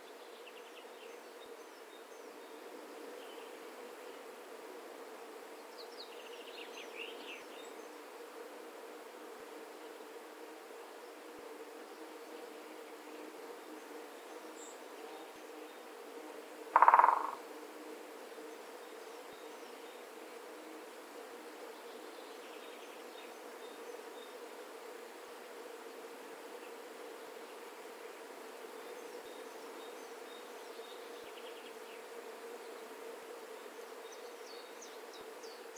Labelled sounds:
Great Spotted Woodpecker (Dendrocopos major)